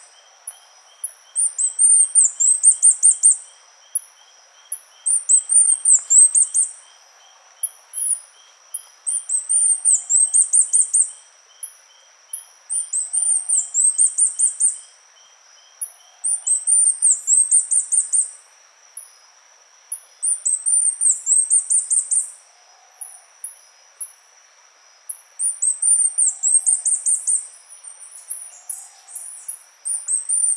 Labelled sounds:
Chestnut-capped Brushfinch (Arremon brunneinucha)
- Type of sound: song
- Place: RNA Arrierito Anqioqueño, Anorí, Antioquia, Colombia
- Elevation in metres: 1600
- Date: 2020-03-08 17:30